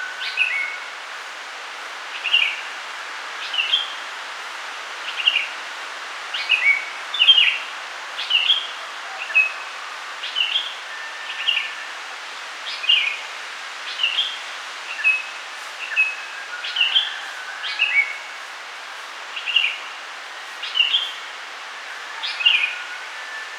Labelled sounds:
Sooty-headed Bulbul (Pycnonotus aurigaster)
- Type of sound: song